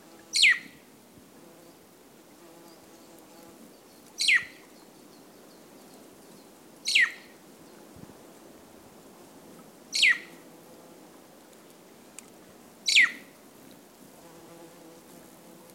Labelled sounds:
Tawny Antpitta (Grallaria quitensis)
- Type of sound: call